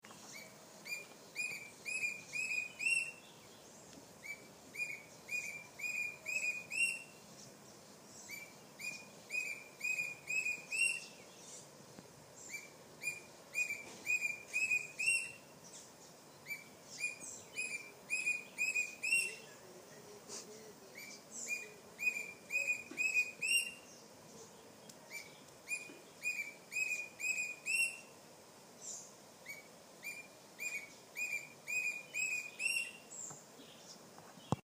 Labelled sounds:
Bright-rumped Attila (Attila spadiceus)
- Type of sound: song
- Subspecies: spadiceus
- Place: Entre Rios, Florencia-Caquetá, Colombia
- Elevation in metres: 360
- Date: 2015-02-21 08:30
- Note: Sonido original no filtrado de un macho estableciendo su territorio